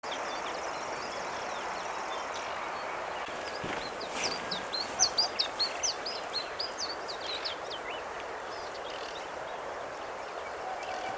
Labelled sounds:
Common Chiffchaff (Phylloscopus collybita)
- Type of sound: song
- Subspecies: tristis
- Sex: male
- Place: Temirlan, Ordabasy District, South Kazakhstan, Kazakhstan
- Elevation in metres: 280
- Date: 2014-05-15 06:30